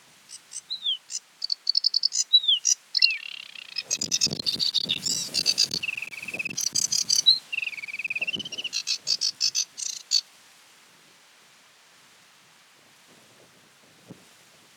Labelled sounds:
Sedge Warbler (Acrocephalus schoenobaenus)
- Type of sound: song
- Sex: male
- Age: adult
- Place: Aurich (near Krummhörn), Niedersachsen, Germany
- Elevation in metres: 0
- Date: 2020-07-04 10:10